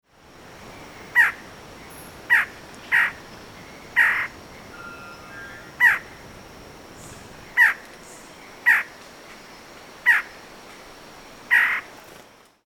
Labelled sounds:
Mouse-colored Antshrike (Thamnophilus murinus)
- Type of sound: alarm call
- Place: Mont Itoupé, French Guiana
- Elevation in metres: 700
- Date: 2010-10-06